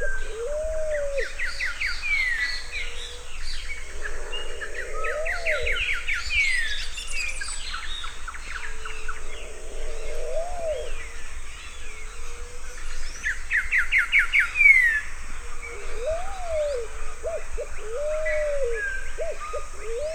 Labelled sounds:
Pale-vented Pigeon (Patagioenas cayennensis)
- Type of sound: song